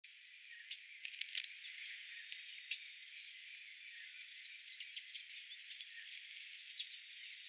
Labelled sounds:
Yellow-bellied Waxbill (Coccopygia quartinia)
- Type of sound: call
- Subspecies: kilimensis
- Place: Castle Forest, Mt Kenya, Kenya
- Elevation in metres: 2000
- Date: 2016-11-10 07:00